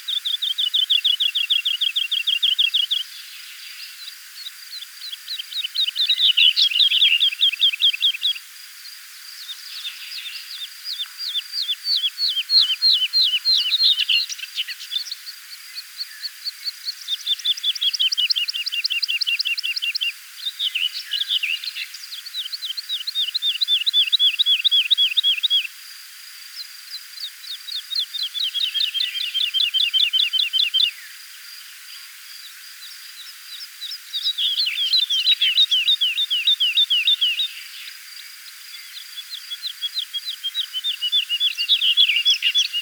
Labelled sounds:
Woodlark (Lullula arborea)
- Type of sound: song